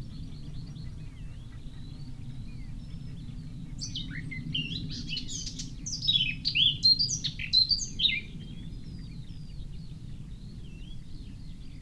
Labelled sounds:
Eurasian Blackcap (Sylvia atricapilla)
- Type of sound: song